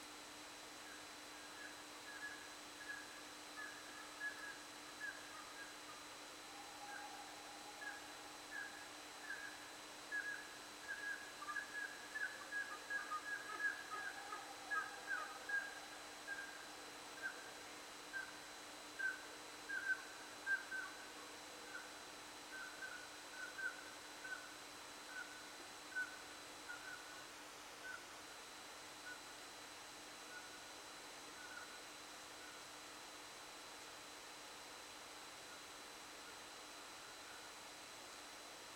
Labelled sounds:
Common Scoter (Melanitta nigra)
- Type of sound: nocturnal flight call
- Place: Hov, Uppsala, Uppsala län, Sweden
- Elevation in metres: 30
- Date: 2022-04-29 02:02